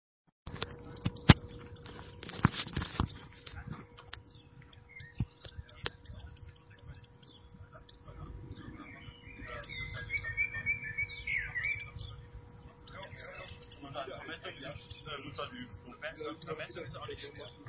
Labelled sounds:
Black Redstart (Phoenicurus ochruros)
- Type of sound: alarm call
- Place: Georg-August-Universität Göttingen, northern campus, Göttingen, crop sciences building, Germany
- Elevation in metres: 190
- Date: 2018-06-20 06:30
- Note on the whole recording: One male seen and heard flying across different perchs (trees) into a university garden. Recording distance was 10 meters